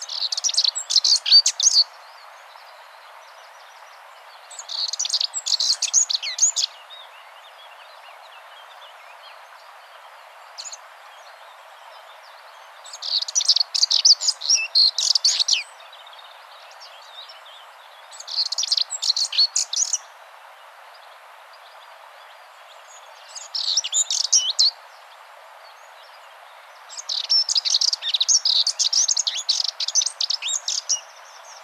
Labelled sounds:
Moltoni's Warbler (Curruca subalpina)
- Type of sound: song